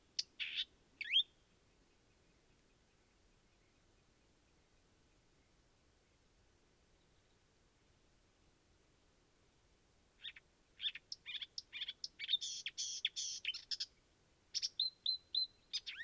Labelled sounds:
Marsh Warbler (Acrocephalus palustris)
- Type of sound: song